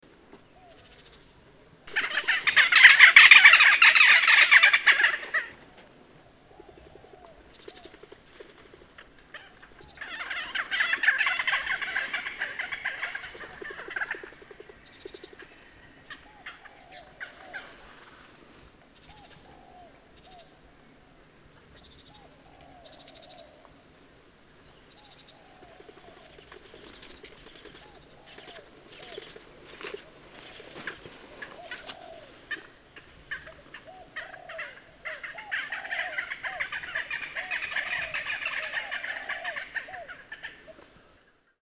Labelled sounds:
Black-headed Woodpecker (Picus erythropygius)
- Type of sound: call
- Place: Prey Veng, Preah Vihear, Cambodia
- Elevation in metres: 90
- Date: 2012-12-26 15:24